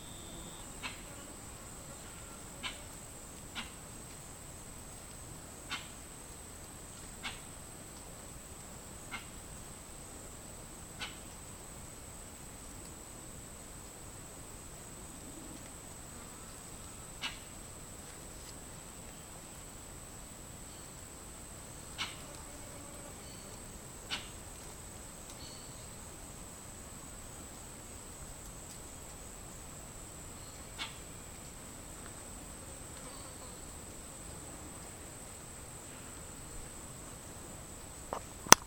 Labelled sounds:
Pale-winged Trumpeter (Psophia leucoptera)
- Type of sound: call